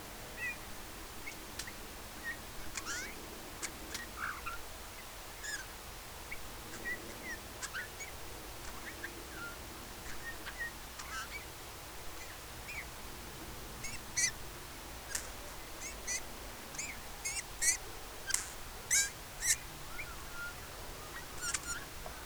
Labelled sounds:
Eurasian Bullfinch (Pyrrhula pyrrhula)